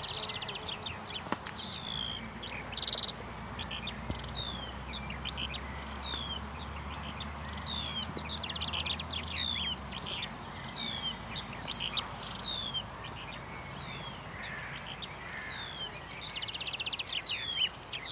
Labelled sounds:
Eurasian Skylark (Alauda arvensis)
- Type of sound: song